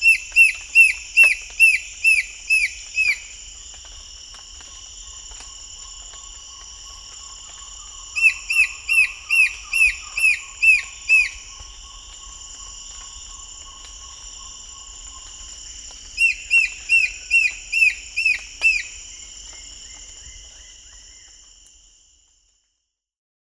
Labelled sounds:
Black-headed Antbird (Percnostola rufifrons)
- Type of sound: song